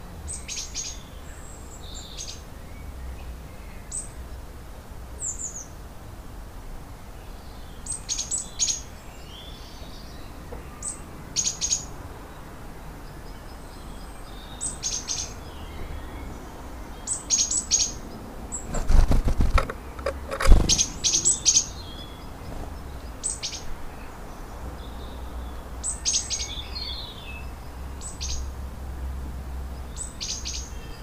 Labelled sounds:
Great Tit (Parus major)
- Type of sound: song
- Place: Roosendaal, Roosendaal, Noord-Brabant, Netherlands
- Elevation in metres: 10
- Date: 2020-03-14 18:44
- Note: Tijdens 'Golden hour' voor zonsondergang. Biotoop is tuin in boomrijke woonwijk. Gedrag en verenkleed is onbekend (vogel niet gezien). Opname is niet aangepast